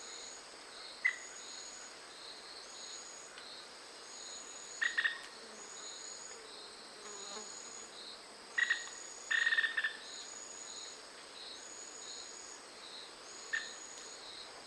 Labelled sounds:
Flammulated Bamboo Tyrant (Hemitriccus flammulatus)